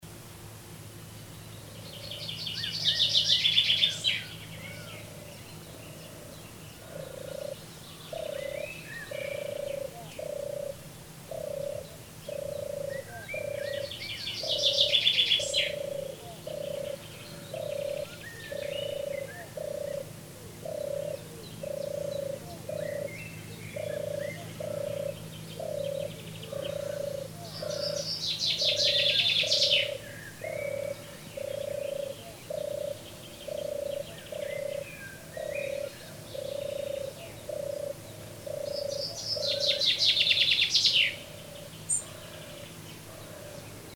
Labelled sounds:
Common Chaffinch (Fringilla coelebs)
- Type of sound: song
- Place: La Grande Bougreliére, Pays de la Loire, France
- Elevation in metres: 100
- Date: 2010-07-15 07:00